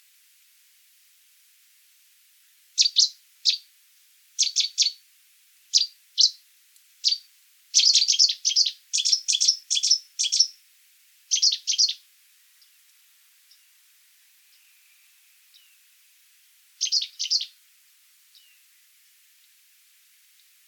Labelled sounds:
Cetti's Warbler (Cettia cetti)
- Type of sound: alarm call, call, song
- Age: adult
- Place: Etang du Bagnes, Languedoc-Rousillon, France
- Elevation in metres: 0
- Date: 2021-10-05 12:00